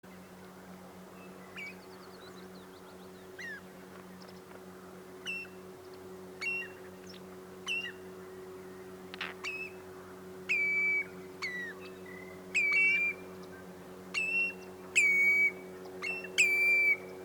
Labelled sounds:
Common Redshank (Tringa totanus)
- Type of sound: alarm call, call, duet
- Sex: female, male
- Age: adult
- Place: Mariinsko-Posadskiy rayon, Chuvashia, Russian Federation
- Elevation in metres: 50
- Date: 2023-05-16 04:30